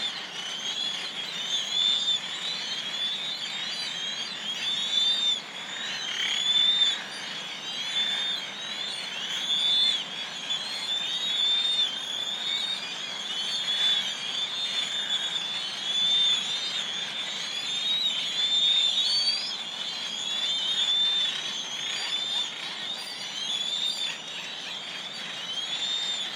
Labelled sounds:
Lesser Noddy (Anous tenuirostris)